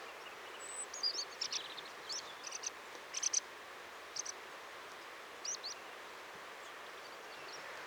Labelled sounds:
European Rock Pipit (Anthus petrosus)
- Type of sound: call, social calls
- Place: Île-de-Sein, Finistère, Bretagne, France
- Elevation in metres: 0
- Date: 2019-10-12 09:00